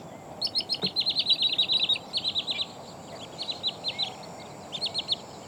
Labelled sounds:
Common Sandpiper (Actitis hypoleucos)
- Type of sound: call
- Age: adult
- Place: Hanchinal, Bijapur, Karnataka, India
- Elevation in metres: 550
- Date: 2019-12-31 08:30